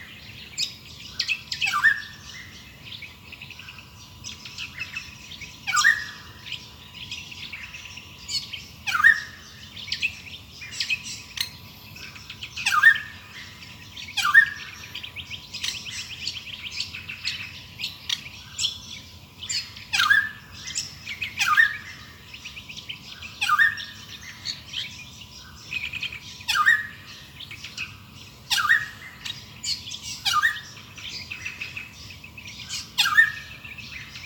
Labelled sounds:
Little Friarbird (Philemon citreogularis)
- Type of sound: dawn song
- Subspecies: sordidus
- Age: adult
- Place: Charles Darwin University, Darwin Municipality, Northern Territory, Australia
- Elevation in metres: 10
- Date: 2021-04-17 06:19